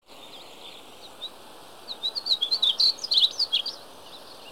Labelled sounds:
Painted Bunting (Passerina ciris)
- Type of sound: song
- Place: Kerr Wildlife Management Area, Kerr County, Texas, United States
- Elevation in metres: 650
- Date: 2002-04-29 10:30